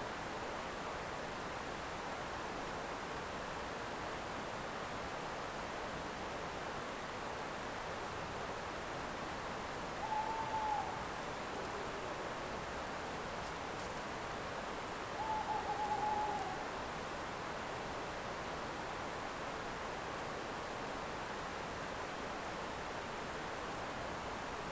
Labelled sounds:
Tawny Owl (Strix aluco)
- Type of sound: song